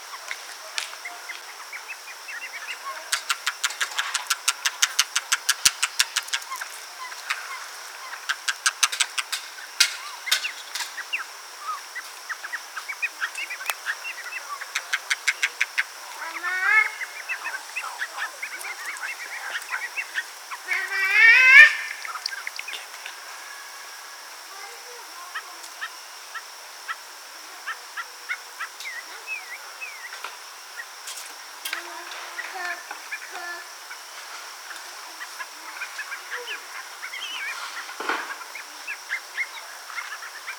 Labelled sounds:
Canada Jay (Perisoreus canadensis)
- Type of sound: call, song
- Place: Blue Bell Campground, Custer State Park, South Dakota, United States
- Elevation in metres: 1500
- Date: 2015-06-23 13:00
- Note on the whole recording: Large variety of calls and whisper song from one of a pair of birds moving through ponderosa pines at the edge of the campground. Same bird as XC254432. This particular bird was constantly vocal as it foraged for food. Unfortunately, there's a lot of human noise in the background from the campground, but I decided to upload the entire cut anyway. Filtered lightly below 1kHz